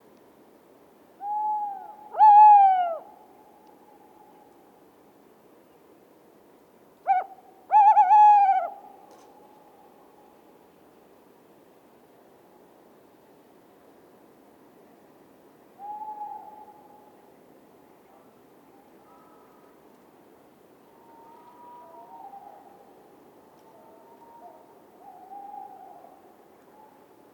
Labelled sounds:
Tawny Owl (Strix aluco)
- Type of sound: call, song
- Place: Great Britain (near Capheaton), Northumberland, England, United Kingdom
- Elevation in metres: 190
- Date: 2000-12-31 07:30
- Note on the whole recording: hoot